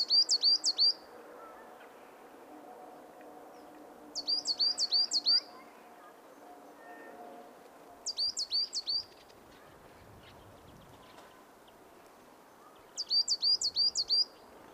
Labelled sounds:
Coal Tit (Periparus ater)
- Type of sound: song